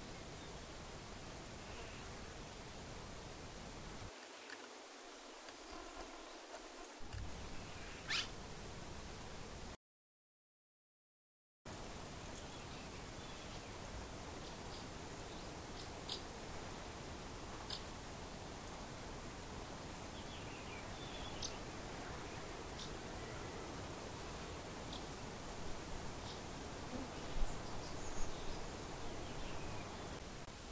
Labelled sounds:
Eurasian Crag Martin (Ptyonoprogne rupestris)